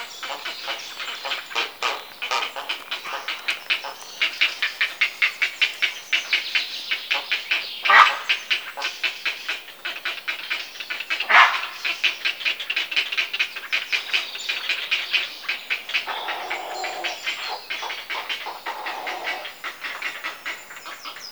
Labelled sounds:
Grey Heron (Ardea cinerea)